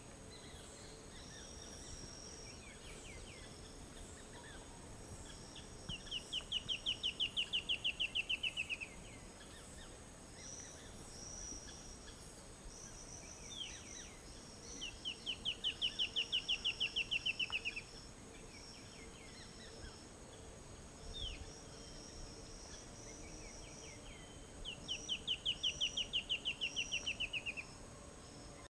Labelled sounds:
Moustached Antwren (Myrmotherula ignota)